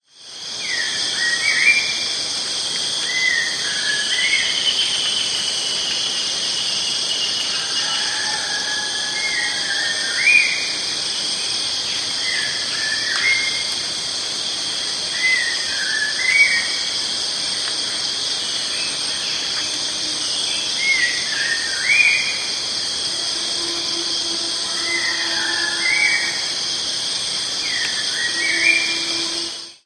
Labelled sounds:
Abbott's Babbler (Malacocincla abbotti)
- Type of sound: song
- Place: KSNP; Kuala Selangor, Selangor, Malaysia
- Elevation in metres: 10
- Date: 2015-12-25 06:30